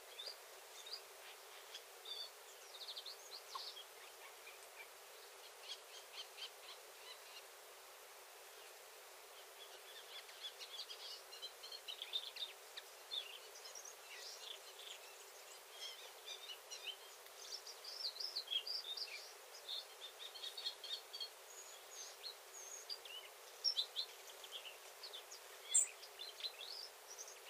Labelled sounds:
Bluethroat (Luscinia svecica)
- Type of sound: subsong